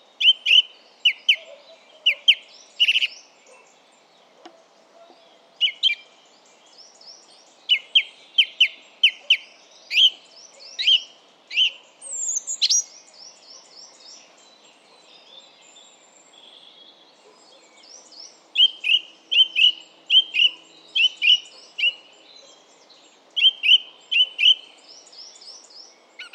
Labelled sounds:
Song Thrush (Turdus philomelos)
- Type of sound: song